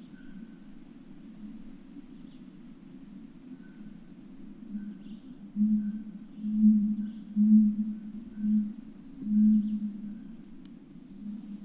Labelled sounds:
Red-ruffed Fruitcrow (Pyroderus scutatus)
- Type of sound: song